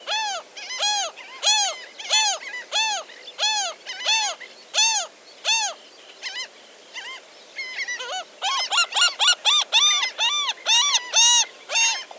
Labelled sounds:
Laughing Gull (Leucophaeus atricilla)
- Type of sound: call, flight call
- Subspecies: megalopterus
- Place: Salina, Sinaloa, Mexico
- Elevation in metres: 0
- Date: 2020-06-19 09:00